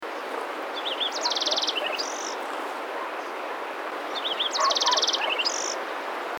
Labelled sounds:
House Wren (Troglodytes aedon)
- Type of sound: song
- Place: Concepcion, Junín, Peru
- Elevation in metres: 2500
- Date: 2013-10-05 10:53